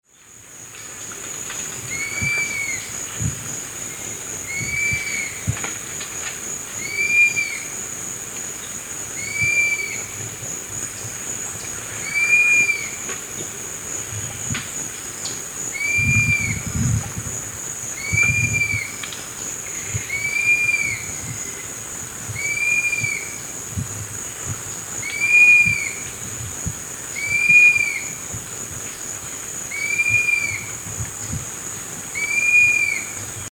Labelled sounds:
Dusky-capped Flycatcher (Myiarchus tuberculifer)
- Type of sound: call
- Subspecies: tuberculifer
- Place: Sucumbíos: 'Sacha Lodge', n bank Río Napo, Ecuador
- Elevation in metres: 230
- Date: 1995-01-09 15:30